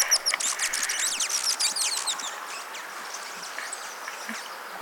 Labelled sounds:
Blue-mantled Thornbill (Chalcostigma stanleyi)
- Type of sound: call
- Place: Parque Nacional Cajas, Azuay, Ecuador
- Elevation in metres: 3200
- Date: 2010-12-30
- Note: Calls from two birds pursuing each other